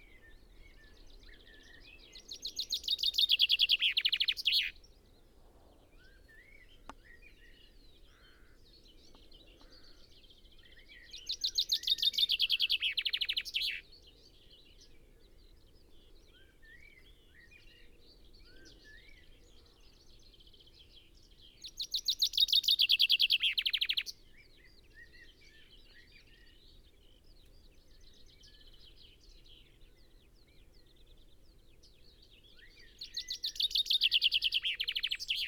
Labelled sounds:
Common Chaffinch (Fringilla coelebs)
- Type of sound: song